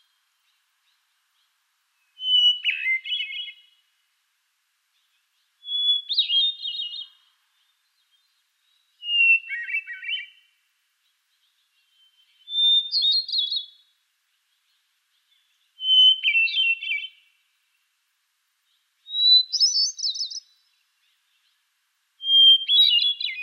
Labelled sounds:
Hermit Thrush (Catharus guttatus)